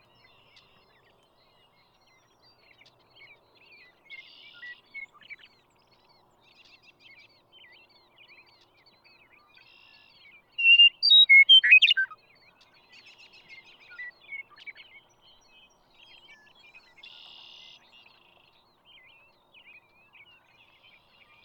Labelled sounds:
Western Meadowlark (Sturnella neglecta)
- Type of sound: song